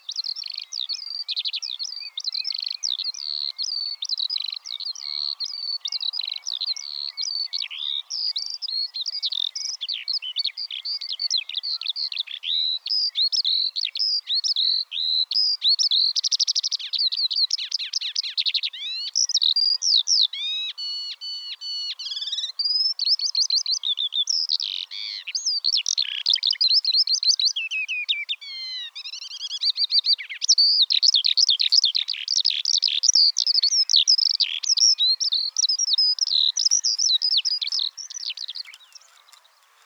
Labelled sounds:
Eurasian Skylark (Alauda arvensis)
- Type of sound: song